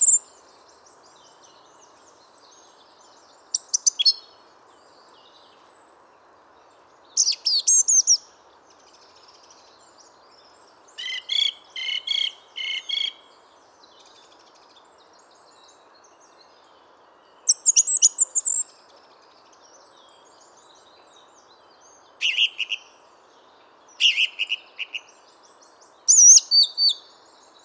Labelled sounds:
Song Thrush (Turdus philomelos)
- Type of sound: song